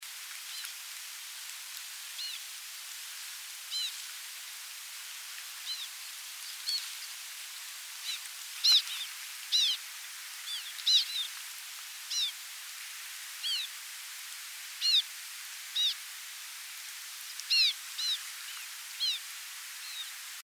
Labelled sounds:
White-winged Snowfinch (Montifringilla nivalis)
- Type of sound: call
- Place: Khinaliq, Quba, Azerbaijan
- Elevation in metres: 2200
- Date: 2022-02-28 08:30